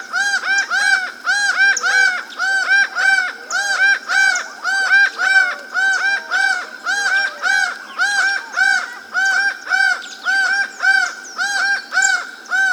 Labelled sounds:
Laughing Falcon (Herpetotheres cachinnans)